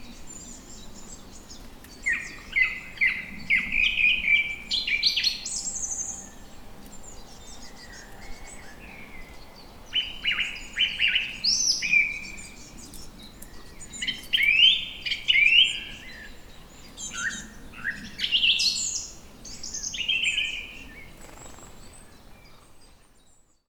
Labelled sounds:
Song Thrush (Turdus philomelos)
- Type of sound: song